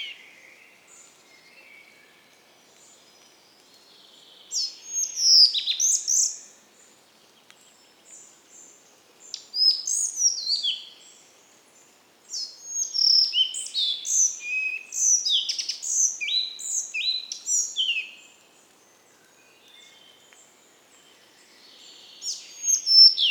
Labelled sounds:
Collared Flycatcher (Ficedula albicollis)
- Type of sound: song